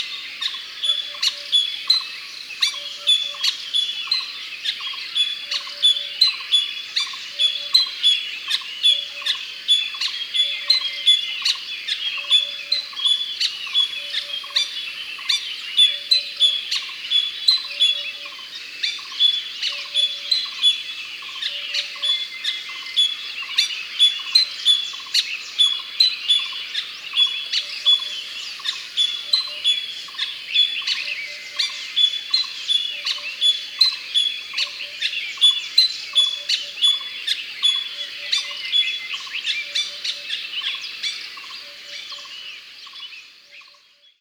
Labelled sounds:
Black Bulbul (Hypsipetes leucocephalus)